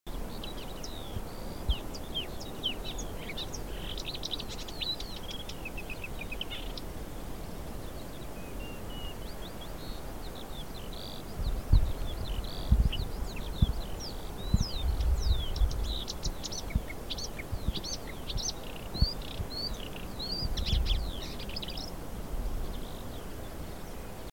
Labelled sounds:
Marsh Warbler (Acrocephalus palustris)
- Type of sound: song
- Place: Holy Island, Northumberland, United Kingdom
- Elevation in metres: 10
- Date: 2018-05-27 20:30